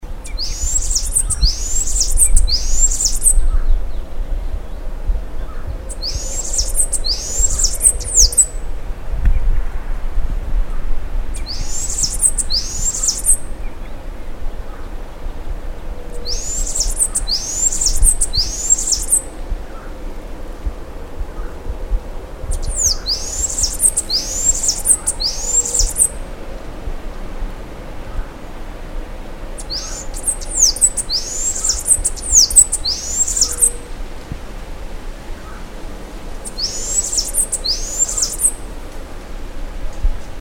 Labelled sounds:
Bananaquit (Coereba flaveola)
- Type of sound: song
- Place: Parque Nacional Natural Macuira, Colombia
- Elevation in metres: 500
- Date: 2005-07-05 08:00